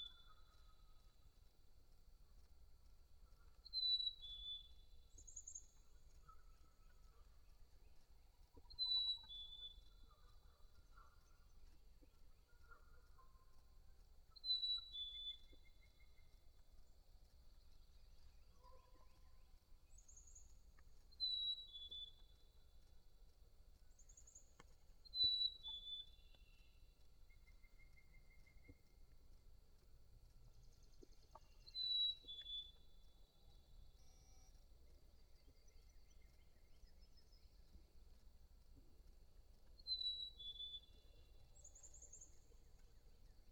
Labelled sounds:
Black-capped Chickadee (Poecile atricapillus)
- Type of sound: song